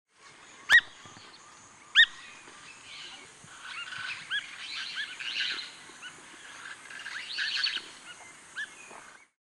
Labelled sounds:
Red-throated Bee-eater (Merops bulocki)
- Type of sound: call
- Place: Janjanbureh, Janjanbureh, Central River, Gambia
- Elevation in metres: 10
- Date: 2018-06-22 17:00